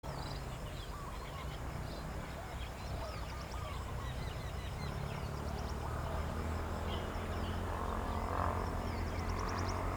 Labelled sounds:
Amur Falcon (Falco amurensis)
- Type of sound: flight call
- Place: Tambon Mae Win, อำเภอ แม่วาง, Chang Wat Chiang Mai, Thailand
- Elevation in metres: 420
- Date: 2018-11-18 11:30